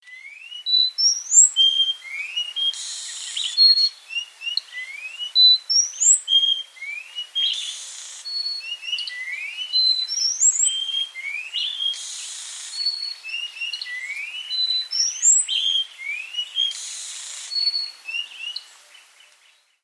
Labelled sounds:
Dark-backed Weaver (Ploceus bicolor)
- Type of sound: song
- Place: Shaw Park, Bathurst District, Eastern Cape, South Africa
- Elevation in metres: 70
- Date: 2019-10-19 07:24
- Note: Calling from forest edge in a deep valley